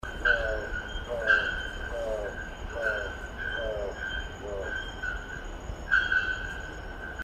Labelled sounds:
Spot-billed Toucanet (Selenidera maculirostris)
- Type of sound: song
- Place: Reserva Ecológica de Guapiaçu, RJ, Brazil
- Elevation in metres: 100
- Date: 2008-08-26 08:40